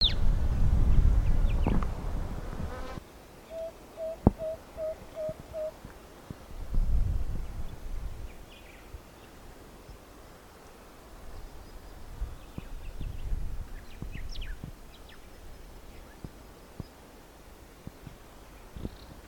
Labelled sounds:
Acacia Pied Barbet (Tricholaema leucomelas)
- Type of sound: call
- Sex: male
- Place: Bosrand, De Brug area, Bloemfontein, Free State, South Africa
- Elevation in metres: 1300
- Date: 2021-09-11 09:00